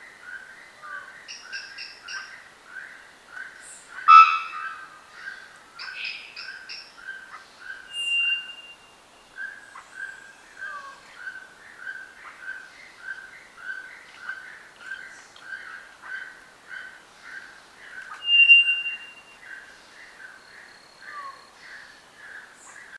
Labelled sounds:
Three-wattled Bellbird (Procnias tricarunculatus)
- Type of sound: song